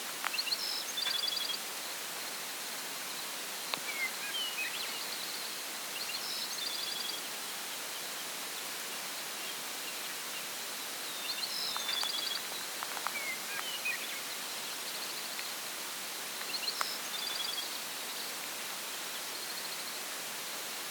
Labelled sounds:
Black-throated Sparrow (Amphispiza bilineata)
- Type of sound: song
- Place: Beattys Butte Rd - Adel, Lake County, Oregon, United States
- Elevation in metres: 1600
- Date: 2018-06-03 06:24